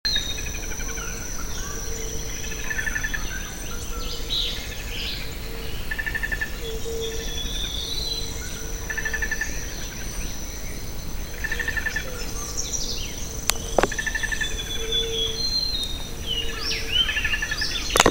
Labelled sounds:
Henna-hooded Foliage-gleaner (Clibanornis erythrocephalus)
- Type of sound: song
- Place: Cerro Blanco Reserva, Guayas, Ecuador
- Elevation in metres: 32
- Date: 2007-03-26 11:47